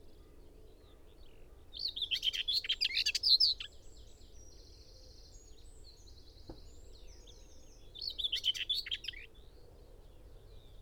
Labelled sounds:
Common Whitethroat (Curruca communis)
- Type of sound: song
- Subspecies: communis
- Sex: male
- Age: adult
- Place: Ryedale District(near Helperthorpe), North Yorkshire, England, United Kingdom
- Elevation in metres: 80
- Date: 2020-07-13 07:55
- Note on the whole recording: Whitethroat song ... dpa 4060s in parabolic to Mixpre3 ... not edited ... background noise